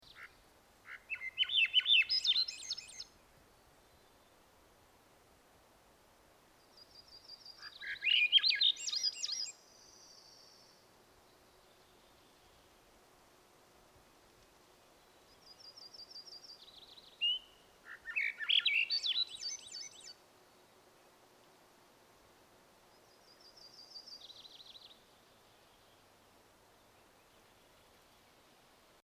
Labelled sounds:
Swainson's Thrush (Catharus ustulatus)
- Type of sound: call, song
- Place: Beluga, Kenai Peninsula Borough, Alaska, United States
- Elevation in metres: 40
- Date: 2014-05-26 09:52